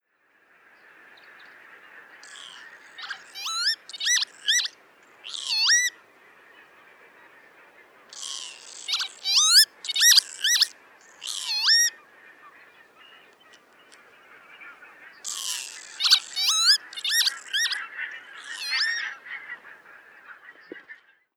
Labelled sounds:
Northern Lapwing (Vanellus vanellus)
- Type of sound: song
- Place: Kassari, Hiiumaa vald, Hiiu maakond, Estonia
- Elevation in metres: 0
- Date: 2022-05-13 17:00